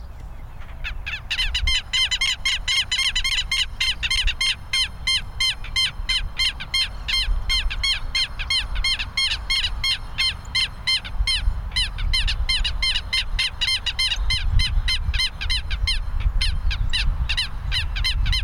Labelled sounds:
Southern Lapwing (Vanellus chilensis)
- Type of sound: song
- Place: Radisson Summit Hotel & Golf, Panama
- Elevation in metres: 110
- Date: 2017-04-12 07:09
- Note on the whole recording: Three lapwings on the golf course. I approached to within 4 to 6 m of them